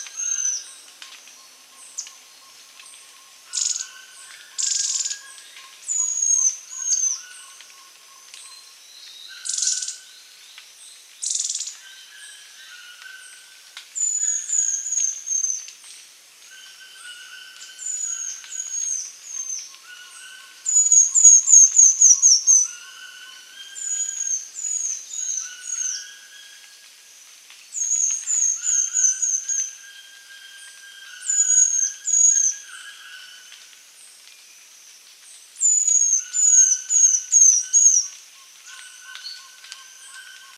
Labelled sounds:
White-eyed Stipplethroat (Epinecrophylla leucophthalma)